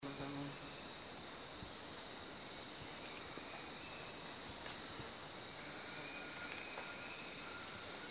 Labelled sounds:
White-crowned Manakin (Pseudopipra pipra)
- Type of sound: song
- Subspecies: pipra
- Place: Almeirim/Pará, Brazil
- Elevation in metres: 80
- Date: 2011-08-04 18:00